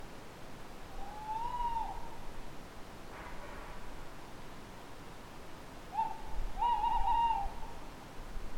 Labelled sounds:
Tawny Owl (Strix aluco)
- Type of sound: song
- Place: Great Britain (near London), Greater London, England, United Kingdom
- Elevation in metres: 70
- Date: 2020-12-06 02:50